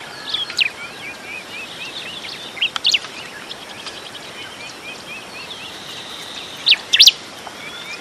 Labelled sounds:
Bristled Grassbird (Schoenicola striatus)
- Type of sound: song
- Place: Bardia NP, Hatisar protected area., Nepal
- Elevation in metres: 150
- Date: 2015-06-14 07:00